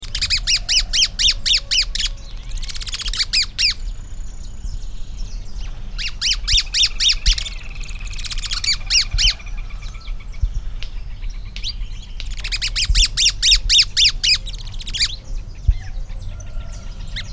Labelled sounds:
Orange-eyed Thornbird (Phacellodomus erythrophthalmus)
- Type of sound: song
- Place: Belo Oriente, Belo Oriente, Minas Gerais, Brazil
- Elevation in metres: 260
- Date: 2015-06-27 11:00